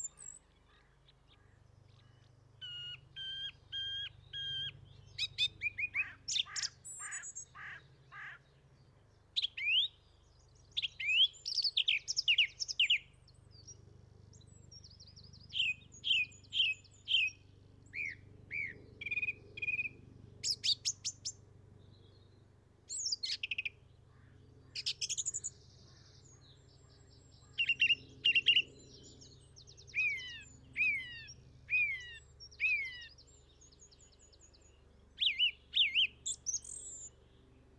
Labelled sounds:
Song Thrush (Turdus philomelos)